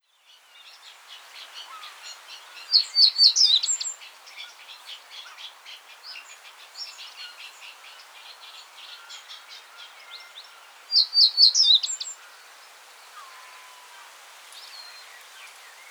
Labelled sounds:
Common Reed Bunting (Emberiza schoeniclus)
- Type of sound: song
- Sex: male
- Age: adult
- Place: Tanholt Gravel Pits near Peterborough, England, United Kingdom
- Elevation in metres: 10
- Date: 2020-05-02 11:15
- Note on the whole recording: Singing from a large hedge around landscaped, worked out gravel pit. High pass filter and normalisation applied